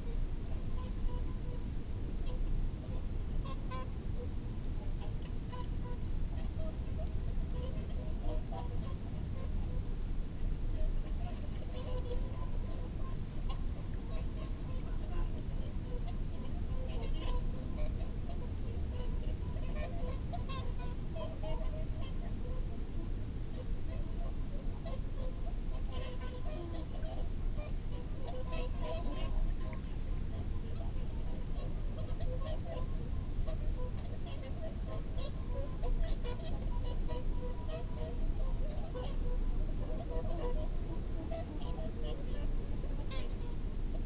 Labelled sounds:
Whooper Swan (Cygnus cygnus)